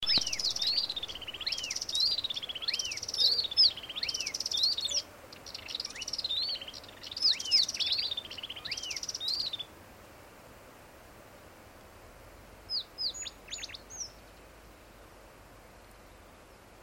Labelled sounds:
Hunter's Cisticola (Cisticola hunteri)
- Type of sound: call, song
- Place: Fishing Lodge, Aberdares National Park, Kenya
- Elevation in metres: 3000
- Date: 2013-03-30 08:30